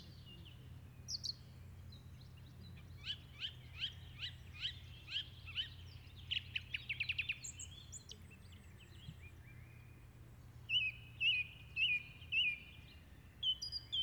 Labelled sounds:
Song Thrush (Turdus philomelos)
- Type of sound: song